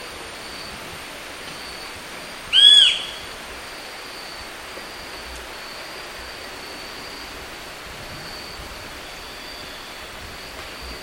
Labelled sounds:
Banded Woodpecker (Chrysophlegma miniaceum)
- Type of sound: call
- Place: Taman Negara, Pahang, Malaysia
- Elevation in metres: 100
- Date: 2014-07-30 16:00